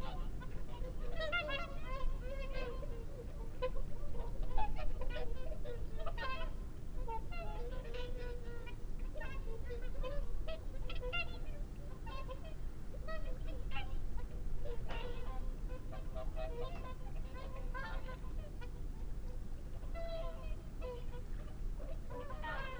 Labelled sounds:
Whooper Swan (Cygnus cygnus)